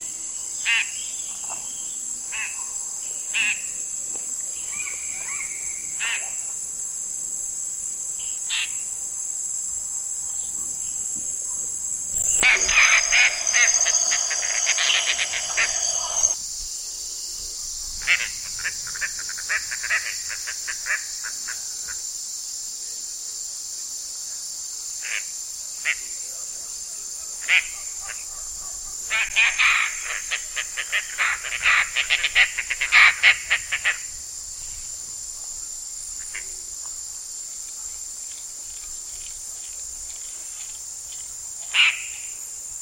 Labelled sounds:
Azure Dollarbird (Eurystomus azureus)
- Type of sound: call
- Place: Weda, Central Halmahera, North Maluku, Indonesia
- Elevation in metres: 80
- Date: 2014-09-21 10:00